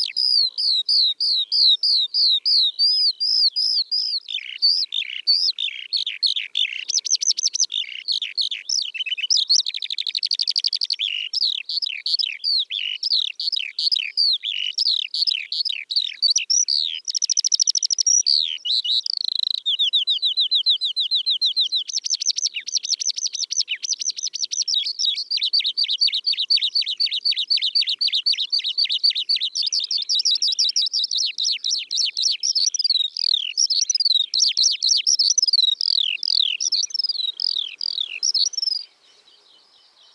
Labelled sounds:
Eurasian Skylark (Alauda arvensis)
- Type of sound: song